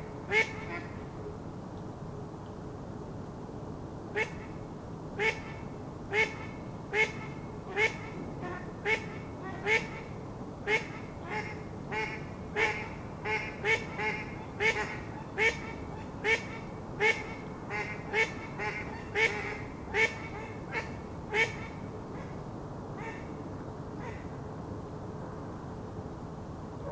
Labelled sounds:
Mallard (Anas platyrhynchos)
- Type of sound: call